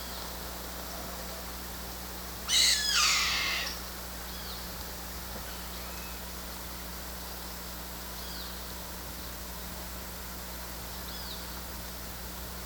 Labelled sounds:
Yellow-headed Caracara (Milvago chimachima)
- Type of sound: song
- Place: Caño Orosi, Finca Candalayes, Vereda Candalayes, Trinidad, Casanare, Colombia
- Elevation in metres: 180
- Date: 2012-07-19 15:30
- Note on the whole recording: Bosque de Galeria.Reference:OHMJPLBB_1